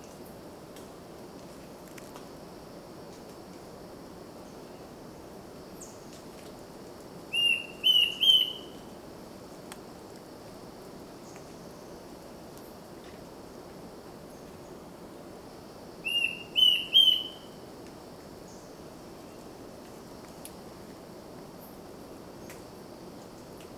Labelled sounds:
Cundinamarca Antpitta (Grallaria kaestneri)
- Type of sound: song